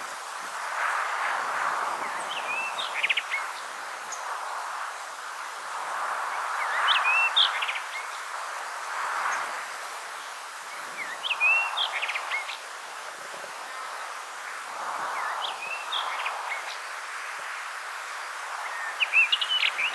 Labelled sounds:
Common Rock Thrush (Monticola saxatilis)
- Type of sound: song